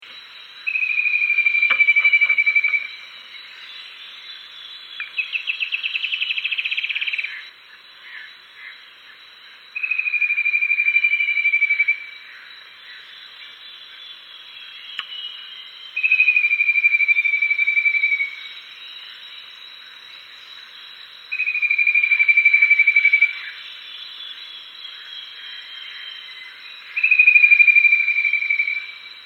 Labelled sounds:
Trilling Gnatwren (Ramphocaenus melanurus)
- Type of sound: Song
- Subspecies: amazonum
- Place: Serranía Pilón, Pilón Lajas Biosphere Reserve, Beni, Bolivia
- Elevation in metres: 350
- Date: 1997-04-11 8:00
- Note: After playback. At 750 m. Subspecies on DVD-ROM identified as obscurus by Sjoerd Mayer, but Dane Lane suggested it should be changed to amazonus